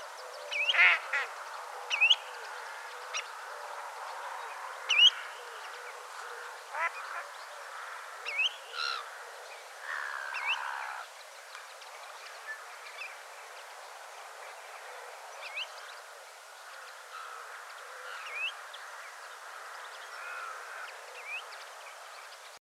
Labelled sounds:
Spotted Redshank (Tringa erythropus)
- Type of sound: call